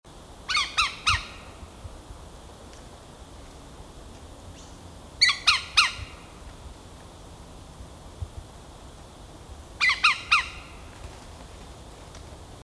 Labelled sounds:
European Green Woodpecker (Picus viridis)
- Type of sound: call
- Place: Hardtwald, Karlsruhe, Baden-Württemberg, Germany
- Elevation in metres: 115
- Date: 2009-09-06 19:19
- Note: 2 birds foraging in an oak tree; claws and beaks hitting the bark are audible, wing sound from 0.11